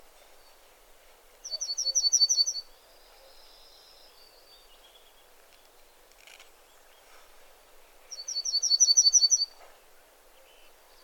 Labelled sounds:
Yellowhammer (Emberiza citrinella)
- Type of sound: song
- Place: Mścichy, Gmina Radziłów, grajewski, podlaskie, Poland
- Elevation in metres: 100
- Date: 2019-04-30 18:15